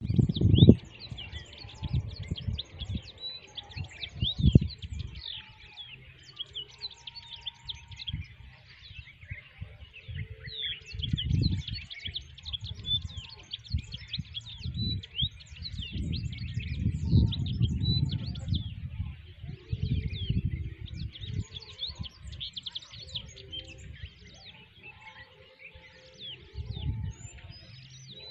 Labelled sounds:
Southern Citril (Crithagra hyposticta)
- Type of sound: call, song
- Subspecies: hyposticta
- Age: adult
- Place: Rongai, Rombo, Kilimanjaro Region, Tanzania
- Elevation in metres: 2000
- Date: 2021-03-07 10:41
- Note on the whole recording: first gion top of a small tree